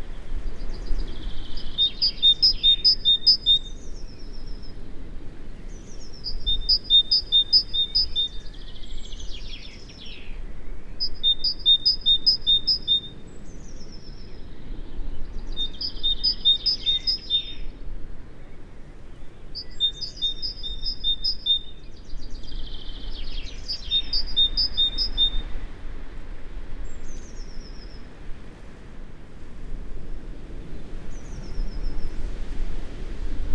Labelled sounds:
Great Tit (Parus major)
- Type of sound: song